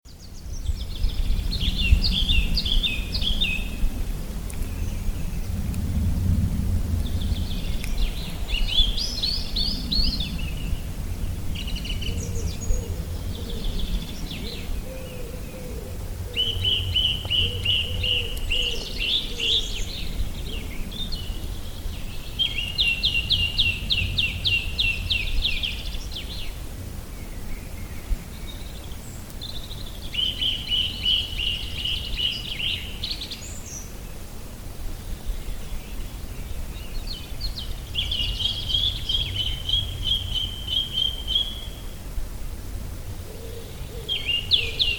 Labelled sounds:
Song Thrush (Turdus philomelos)
- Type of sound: song
- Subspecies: philomelos
- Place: Vesancy, Ain, France
- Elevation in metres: 1350
- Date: 2011-05-08 06:30